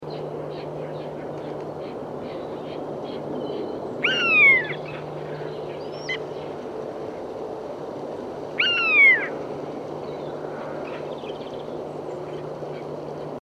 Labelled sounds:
Common Buzzard (Buteo buteo)
- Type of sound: call
- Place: Borough of Colchester (near Birch), Essex, England, United Kingdom
- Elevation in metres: 30
- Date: 2016-02-25 11:00